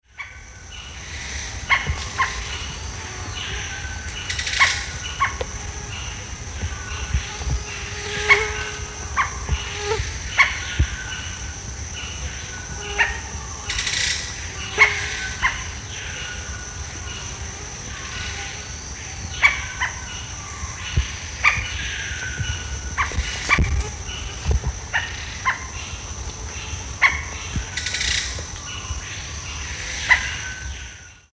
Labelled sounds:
Pompadour Cotinga (Xipholena punicea)
- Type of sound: call
- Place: Allpahuayo-Mishana Reserve, Loreto, Peru
- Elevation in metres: 100
- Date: 2006-02-12 11:00